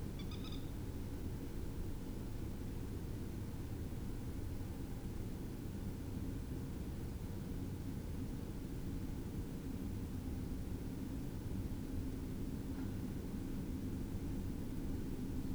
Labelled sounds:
Common Moorhen (Gallinula chloropus)
- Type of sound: nocturnal flight call